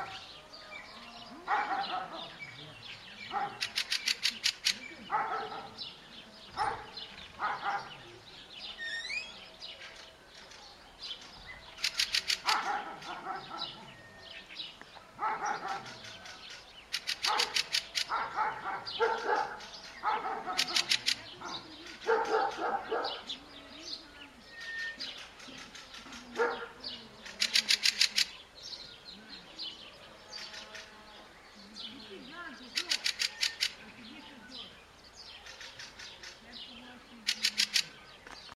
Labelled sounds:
Fieldfare (Turdus pilaris)
- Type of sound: call